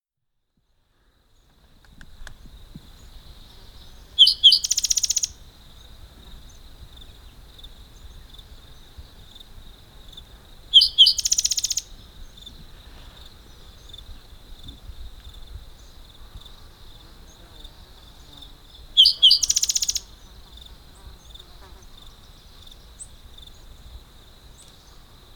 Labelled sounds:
Spotted Towhee (Pipilo maculatus)
- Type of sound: song
- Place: Hunter Canyon, Cochise County, Arizona, United States
- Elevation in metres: 1900
- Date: 2017-08-06 10:00
- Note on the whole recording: Unfiltered natural song